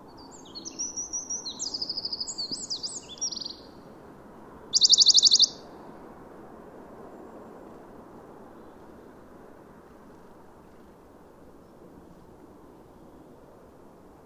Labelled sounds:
Western Bonelli's Warbler (Phylloscopus bonelli)
- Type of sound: song